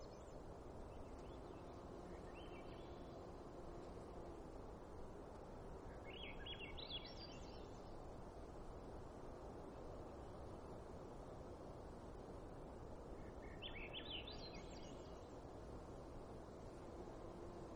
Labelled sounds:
Swainson's Thrush (Catharus ustulatus)
- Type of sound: song